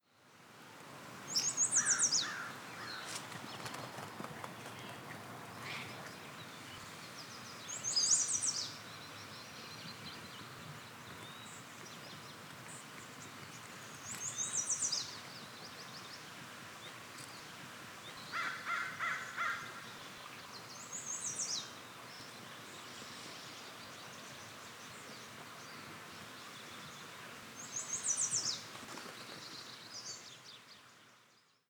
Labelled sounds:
American Yellow Warbler (Setophaga aestiva)
- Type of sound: song
- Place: Santa Barbara, California, Botanical Gardens, United States
- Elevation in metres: 220
- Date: 2018-04-23 9:42